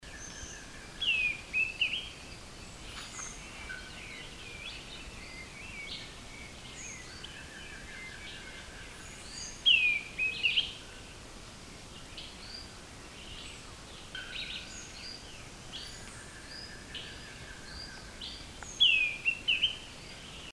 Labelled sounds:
Greenish Schiffornis (Schiffornis virescens)
- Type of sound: song
- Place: Parque Estadual Intervales, SP, Brazil
- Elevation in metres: 690